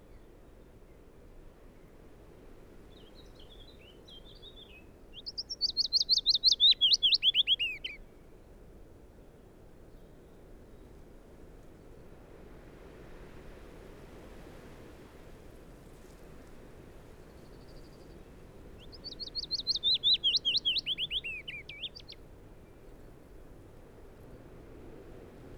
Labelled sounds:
Willow Warbler (Phylloscopus trochilus)
- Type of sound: song